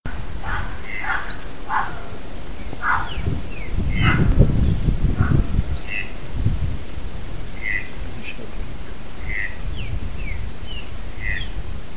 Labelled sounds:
Brassy-breasted Tanager (Tangara desmaresti)
- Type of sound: song
- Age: adult
- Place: Serra da Bocaina, São José do Barreiro, São Paulo, Brazil
- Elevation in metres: 1300
- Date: 2021-09-24 17:29